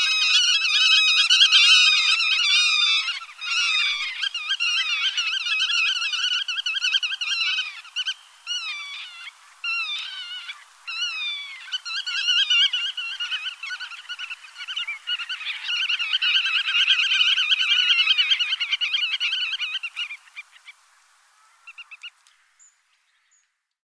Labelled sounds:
Black-tailed Godwit (Limosa limosa)
- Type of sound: flight call